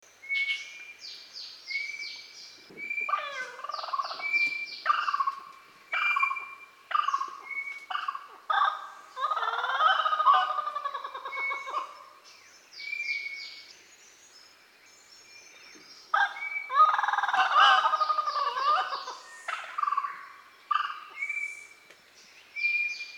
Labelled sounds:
Orange-footed Scrubfowl (Megapodius reinwardt)
- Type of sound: song
- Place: Lake Eacham, Atherton Tableland Qld, Australia
- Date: 2011-12-25 05:13